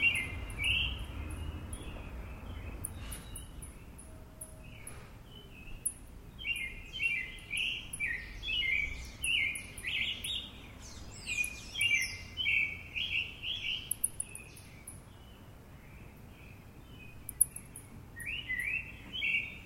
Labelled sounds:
Black-billed Thrush (Turdus ignobilis)
- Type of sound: dawn song